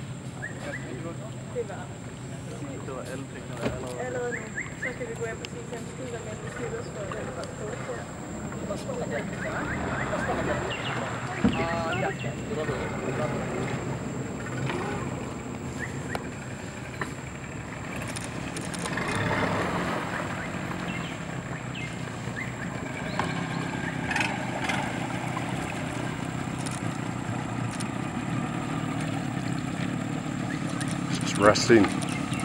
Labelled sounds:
Greater Racket-tailed Drongo (Dicrurus paradiseus)
- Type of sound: song